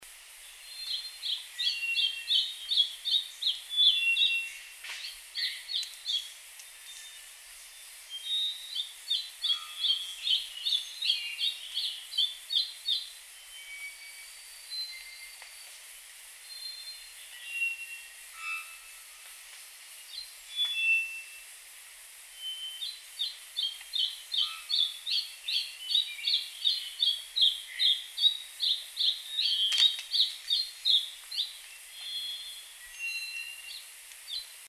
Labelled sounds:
Mountain Thrush (Turdus plebejus)
- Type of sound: song
- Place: Santa Elena Reserve, Guanacaste, Costa Rica
- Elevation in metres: 1700
- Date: 2013-05-28 15:49
- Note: high in tree